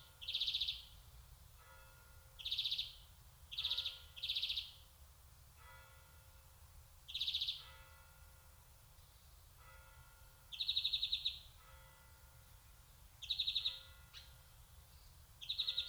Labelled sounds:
European Greenfinch (Chloris chloris)
- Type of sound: song